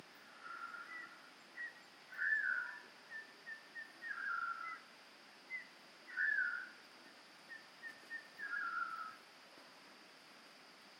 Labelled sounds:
Mindoro Hawk-Owl (Ninox mindorensis)
- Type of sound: song
- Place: Siburan Penal Colony, Mindoro Occidenal, Philippines
- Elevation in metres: 140
- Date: 2017-12-24 17:35
- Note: A few pairs started calling shortly after sunset